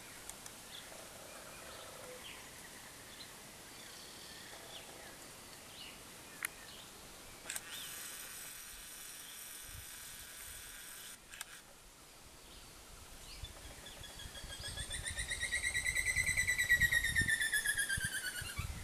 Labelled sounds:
Ivory-billed Woodcreeper (Xiphorhynchus flavigaster)
- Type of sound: song